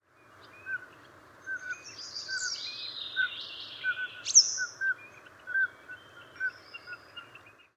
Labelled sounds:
Common Scoter (Melanitta nigra)
- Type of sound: call
- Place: Ammarnas, Swedish Lapland, Sweden
- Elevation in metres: 420
- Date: 2020-05-31 20:30